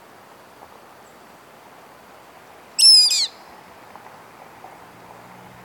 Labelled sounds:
White-rumped Hawk (Parabuteo leucorrhous)
- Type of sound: call
- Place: Bosque Shollet, Villa Rica-Oxapampa Road, Pasco, Peru
- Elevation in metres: 2400
- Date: 2014-07-07 11:00